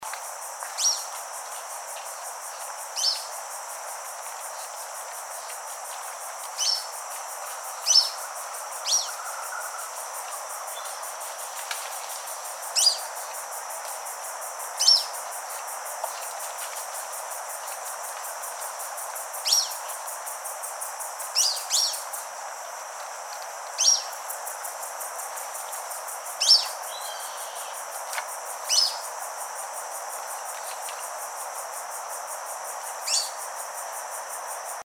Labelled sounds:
Social Flycatcher (Myiozetetes similis)
- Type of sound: call
- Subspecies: pallidiventris
- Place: Garganta del Diablo trail, PN Iguazu, Missiones, Argentina
- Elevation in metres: 190
- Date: 2011-02-19 09:05
- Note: Unseen birds calling (unsolicited) from trees beside the Rio Iguazu. Nearby was a flock of Cyanocorax chrysops and a Celeus flavescens